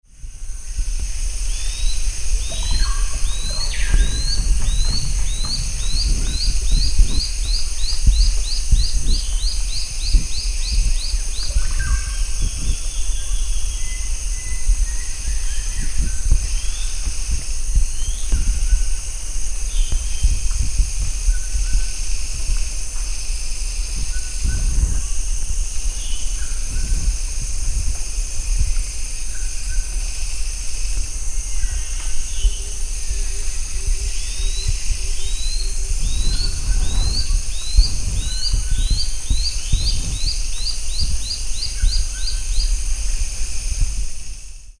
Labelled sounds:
Lanceolated Monklet (Micromonacha lanceolata)
- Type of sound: song
- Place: ACTS, Loreto, Peru
- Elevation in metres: 100
- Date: 2008-12-27 16:55